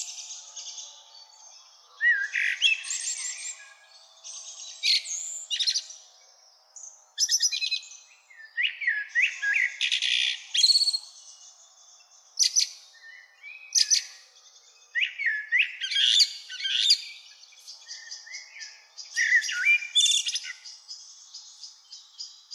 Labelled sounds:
Common Blackbird (Turdus merula)